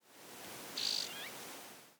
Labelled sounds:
Delicate Prinia (Prinia lepida)
- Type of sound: call
- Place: Yumurtalık, Adana, Turkey
- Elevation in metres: 0
- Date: 2020-12-15 12:00